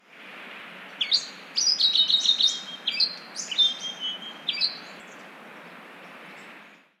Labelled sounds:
Western Spinebill (Acanthorhynchus superciliosus)
- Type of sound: call, song
- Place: Cheynes Beach Caravan Park, Western Australia, Australia
- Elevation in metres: 30
- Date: 2017-07-26 07:30